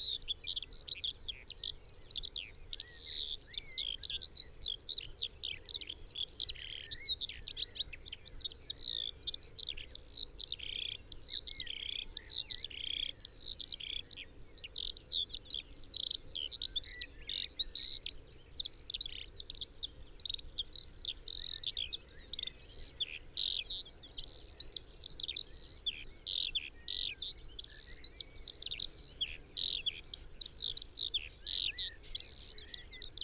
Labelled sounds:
Eurasian Skylark (Alauda arvensis)
- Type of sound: song